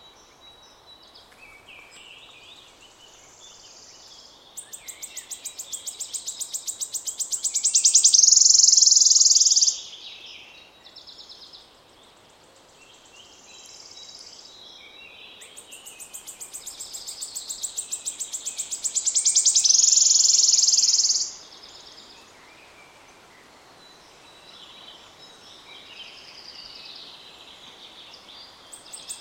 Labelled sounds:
Wood Warbler (Phylloscopus sibilatrix)
- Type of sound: song